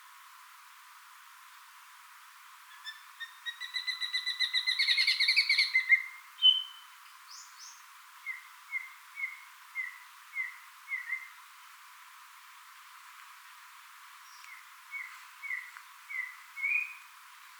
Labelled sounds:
Rüppell's Robin-Chat (Cossypha semirufa)
- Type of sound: imitation, song
- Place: Mount Kenya Forest (near Kamweti), Mount Kenya Forest, Kirinyaga County, Kenya
- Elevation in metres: 2100
- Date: 2022-04-16 10:30
- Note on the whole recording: singing bird, in the beginning (2nd and 3rd strophe) imitating Doherty's Bush Shrike, whose song we had just played as playback as that bird had just been seen, then switching to another distinctive strophe. Does anybody know, whether that is also an imitation and of which species?